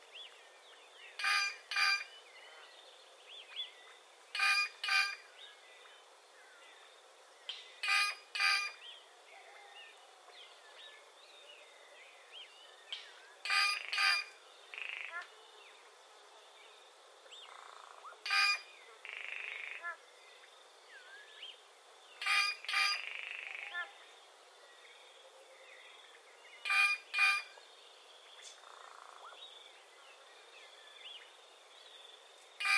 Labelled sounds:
Inca Jay (Cyanocorax yncas)
- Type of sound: call
- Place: S04°52'22, 6'' W079°08'06, 4'' (road between Zumba and El Chorro), Ecuador
- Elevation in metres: 1200
- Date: 2015-01-08 15:30